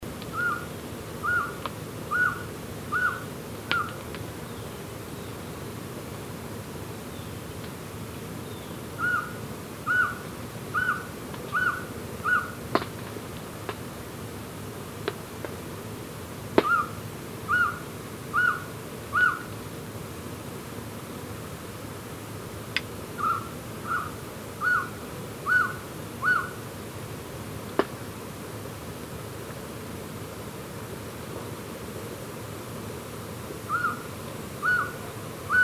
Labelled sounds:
Masked Trogon (Trogon personatus)
- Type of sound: song
- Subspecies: personatus
- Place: Zamora-Chinchipe: Chinapinza at 1700 m, Ecuador
- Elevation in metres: 1700
- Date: 1990-09-14